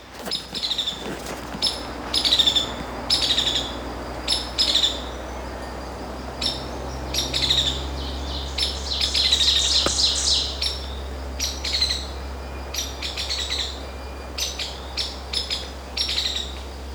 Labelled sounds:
Hairy Woodpecker (Leuconotopicus villosus)
- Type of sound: call
- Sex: male
- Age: adult
- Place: Petenwell Cty Park, Adams County, Wisconsin, United States
- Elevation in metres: 280
- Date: 2023-06-21 9:57
- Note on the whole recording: adult male bring food to occupied nest cavity